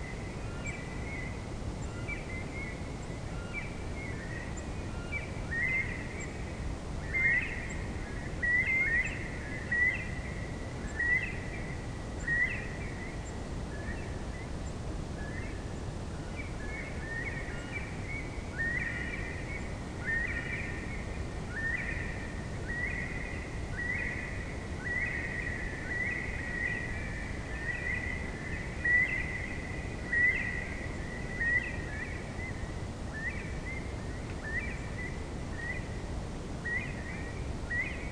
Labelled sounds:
Northern Bobwhite (Colinus virginianus)
- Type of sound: call